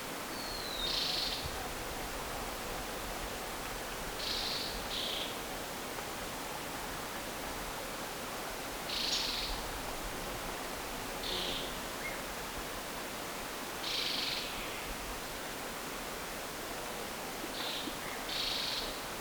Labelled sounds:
Cinnamon Bracken Warbler (Bradypterus cinnamomeus)
- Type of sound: call